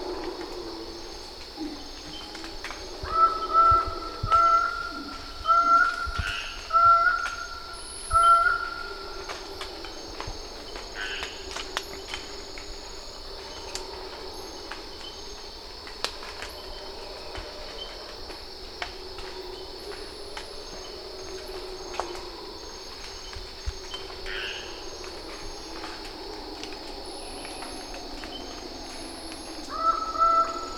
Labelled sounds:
Slaty-backed Forest Falcon (Micrastur mirandollei)
- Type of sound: song
- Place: Caracaraí, Roraima, Brazil
- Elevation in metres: 100
- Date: 2016-01-21 06:00